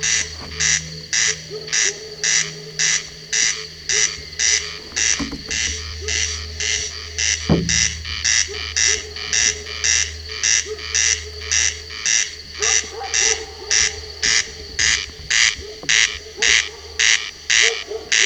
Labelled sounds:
Corn Crake (Crex crex)
- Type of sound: song